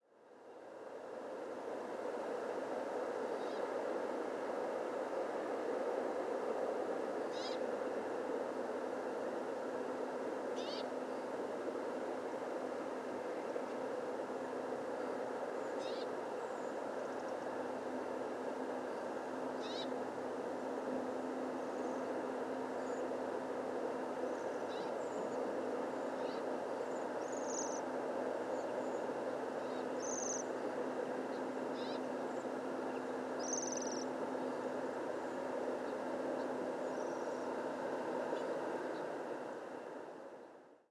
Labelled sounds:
Brambling (Fringilla montifringilla)
- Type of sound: call, flight call
- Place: Landsort, Nynäshamn Municipality, Stockholms län, Sweden
- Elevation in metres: 10
- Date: 2023-10-18 06:30